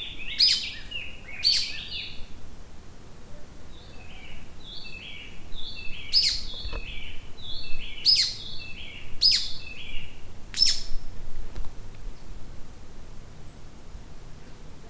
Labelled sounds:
Golden-crowned Flycatcher (Myiodynastes chrysocephalus)
- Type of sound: call